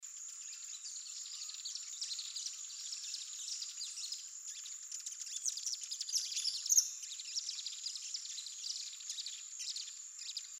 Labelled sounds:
Short-tailed Swift (Chaetura brachyura)
- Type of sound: call
- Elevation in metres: 5
- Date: 2010-08-30 07:32